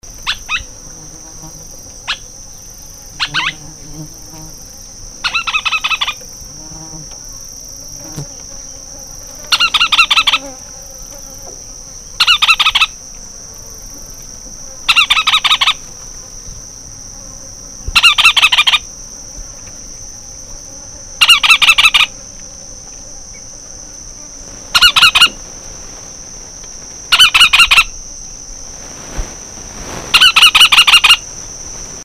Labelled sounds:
White-eyed Foliage-gleaner (Automolus leucophthalmus)
- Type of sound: call, song
- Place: Piracicaba, São Paulo, Brazil
- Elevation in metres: 460
- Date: 2013-02-22 10:00